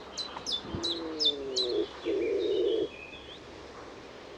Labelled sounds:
Common Wood Pigeon (Columba palumbus)
- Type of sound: song, whirring on nest
- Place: Davron, Yvelines, Île-de-France, France
- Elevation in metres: 110
- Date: 2020-05-02 07:00